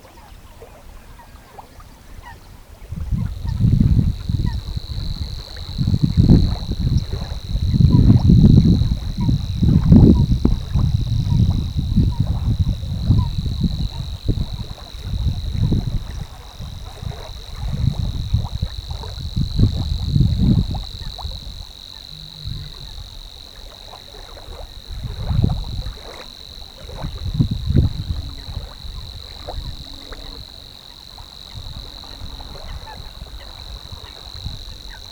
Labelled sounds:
Savi's Warbler (Locustella luscinioides)
- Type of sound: song